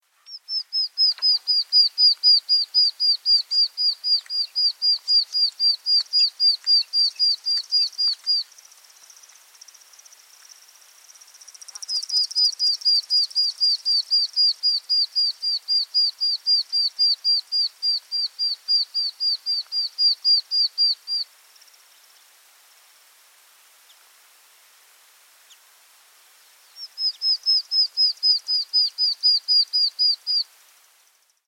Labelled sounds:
Rufous-eared Warbler (Malcorus pectoralis)
- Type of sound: song
- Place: Karoo Gariep Nature Reserve, Hanover, Northern Cape, South Africa
- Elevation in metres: 1300
- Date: 2020-10-16 08:55
- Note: Calling from fence alongside a farm road